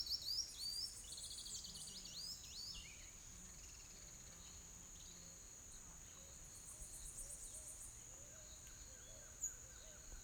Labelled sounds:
Dusky-backed Jacamar (Brachygalba salmoni)
- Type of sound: duet
- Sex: female, male
- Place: El Salto No.2, Cémaco District, Emberá-Wounaan Comarca, Panama
- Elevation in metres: 20
- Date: 2019-12-07 10:00